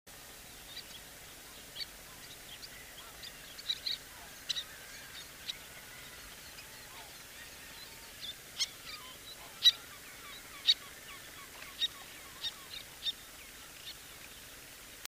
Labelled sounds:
Little Tern (Sternula albifrons)
- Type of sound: flight call
- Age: juvenile
- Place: salinas de bonanza, sanlúcar de barrameda, cádiz, andalucía, Spain
- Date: 2016-08-07